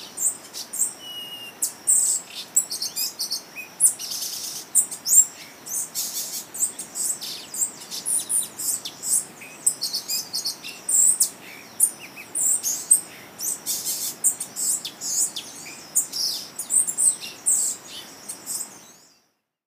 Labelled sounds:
Violaceous Euphonia (Euphonia violacea)
- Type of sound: song